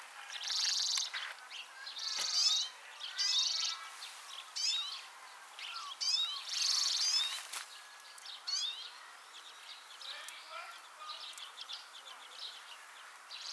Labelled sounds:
Common Redpoll (Acanthis flammea)
- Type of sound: call, song
- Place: Kirkenes, Sør-Varanger, Finnmark, Norway
- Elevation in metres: 40
- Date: 2024-03-11 10:30